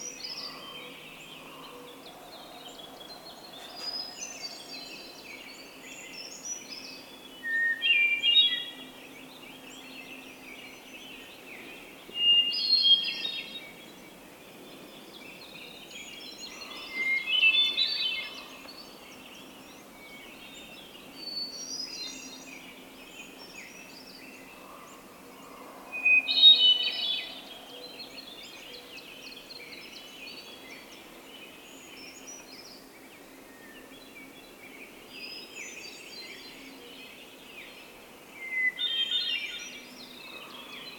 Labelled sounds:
Hermit Thrush (Catharus guttatus)